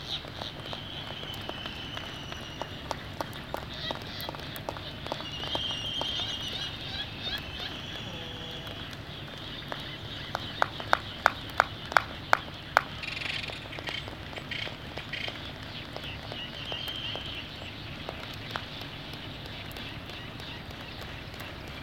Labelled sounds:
Laysan Albatross (Phoebastria immutabilis)